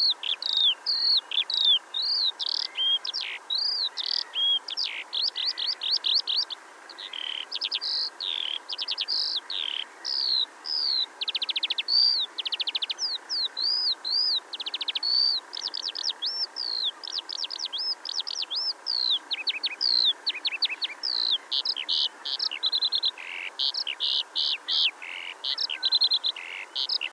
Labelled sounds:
Eurasian Skylark (Alauda arvensis)
- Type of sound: song